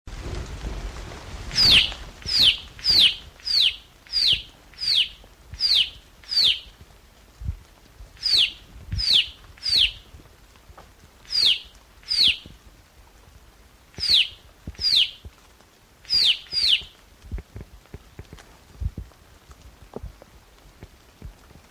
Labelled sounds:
Turquoise Jay (Cyanolyca turcosa)
- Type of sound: call, song
- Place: Podocarpus Cajanuma, Loja, Ecuador
- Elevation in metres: 2900
- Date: 1999-10-12 10:00